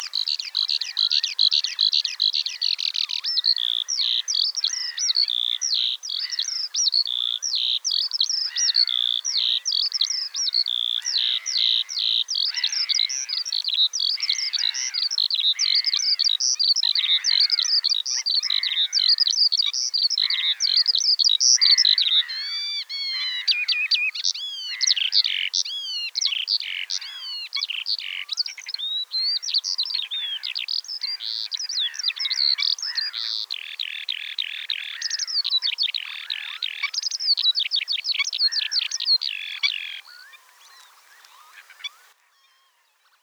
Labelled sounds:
Eurasian Skylark (Alauda arvensis)
- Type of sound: song
- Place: Arrondissement des Sables-d'Olonne (near La Barre-de-Monts), Vendée, Pays de la Loire, Lim27, Marais Neuf, France
- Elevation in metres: 0
- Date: 2021-04-08 19:38